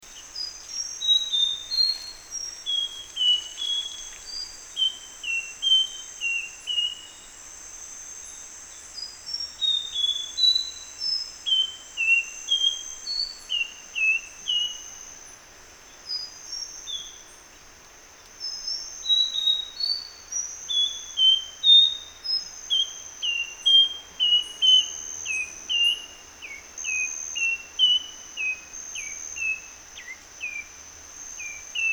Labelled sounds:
Northern Nightingale-Wren (Microcerculus philomela)
- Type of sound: song
- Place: Quebrada Gonzalez, Braulio Carrillo NP, Limon, Costa Rica
- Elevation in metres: 450
- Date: 2011-02-10 12:00
- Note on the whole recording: natural song given from an unseen bird